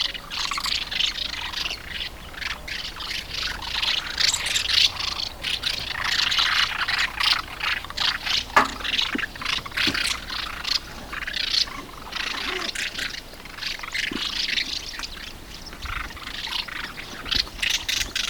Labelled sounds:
Siberian House Martin (Delichon lagopodum)
- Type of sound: flight call